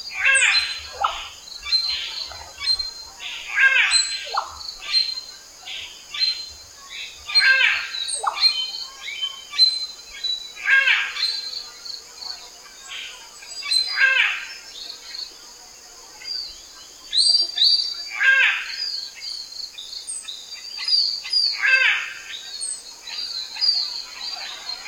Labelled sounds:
Flores Crow (Corvus florensis)
- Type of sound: call